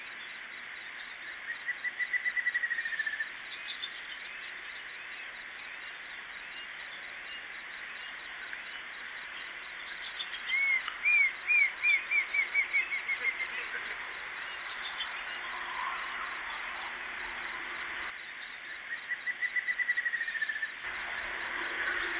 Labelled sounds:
Chestnut-backed Antshrike (Thamnophilus palliatus)
- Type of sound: song
- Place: Ubatumirim, Ubatuba, São Paulo, Brazil
- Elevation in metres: 10
- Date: 2016-08-26 07:58
- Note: Registro mais ao sul conhecido desta espécie , sendo também o segundo registro no Estado de São Paulo . Ave não foi observada porém ouvida por alguns minutos , permitindo esta gravação . Registro raro para a localidade pois a cidade de Ubatuba é, até agora, o limite geográfico desta espécie . A ave encontrava-se oculta numa mata baixa de restinga arbórea , bem ao lado de um enorme banhado , entre o mar e a encosta . Em outra visita ao mesmo local , pude ouvi-la novamente e apesar dos esforços para conseguir um registro fotográfico , ela não apareceu , apenas cantou de longe